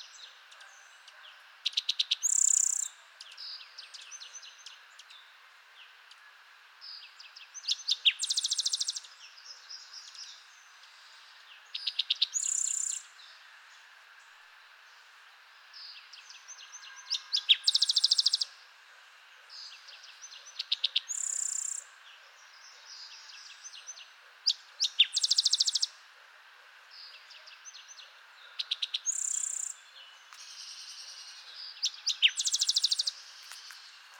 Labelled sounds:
Spotted Towhee (Pipilo maculatus)
- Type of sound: song